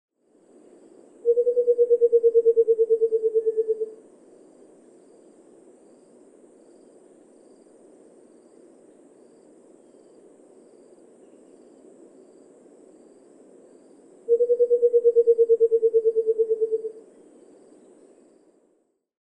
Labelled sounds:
White-browed Coucal (Centropus superciliosus)
- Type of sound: song
- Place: Popa Falls, Namibia
- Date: 2016-11-17 18:00